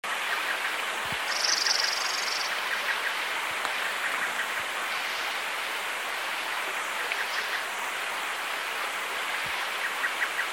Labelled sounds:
White-sided Flowerpiercer (Diglossa albilatera)
- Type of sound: trill
- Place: Montana Negra: Camp IV, s. Cordillera del Condor, Cajamarca, Peru
- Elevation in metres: 2450
- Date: 2003-08-21
- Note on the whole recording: low pass filtered